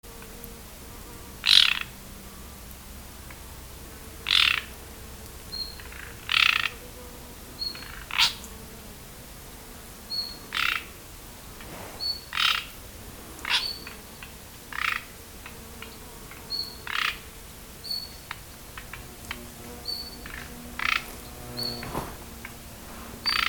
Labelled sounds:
Thrush Nightingale (Luscinia luscinia)
- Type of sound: call
- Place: Abchasia, Pizunda, Georgia
- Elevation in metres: 80
- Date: 2014-08-21 09:30